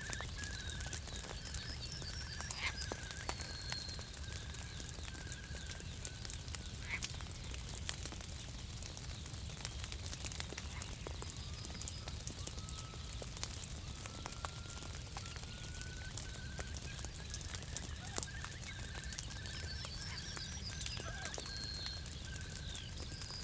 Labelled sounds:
Eurasian Curlew (Numenius arquata)